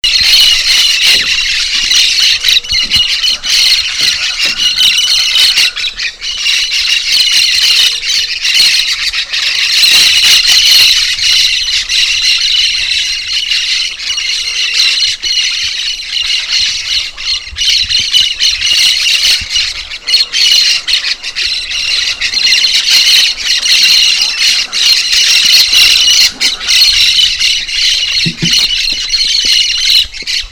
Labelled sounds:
Cobalt-winged Parakeet (Brotogeris cyanoptera)
- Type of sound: call, song
- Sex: female, male
- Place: Acre, Brazil
- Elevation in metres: 140
- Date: 2013-10-11 09:00